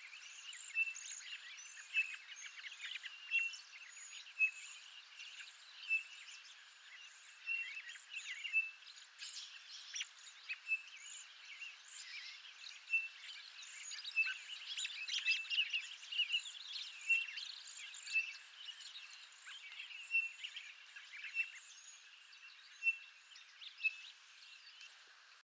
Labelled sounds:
Townsend's Solitaire (Myadestes townsendi)
- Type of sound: call